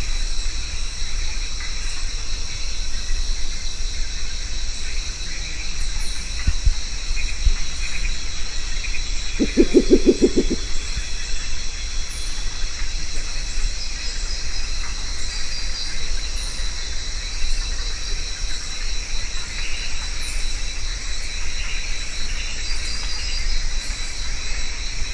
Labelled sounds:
Spectacled Owl (Pulsatrix perspicillata)
- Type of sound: song